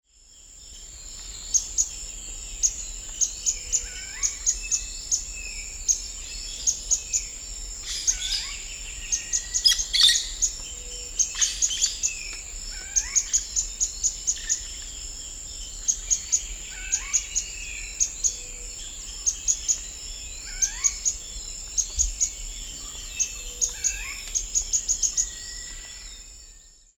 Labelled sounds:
Plain Xenops (Xenops minutus)
- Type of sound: call, subsong
- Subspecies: littoralis
- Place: Esmeraldas: Playa de Oro, village and vicinity, Río Santiago, Ecuador
- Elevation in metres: 60
- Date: 1997-08-09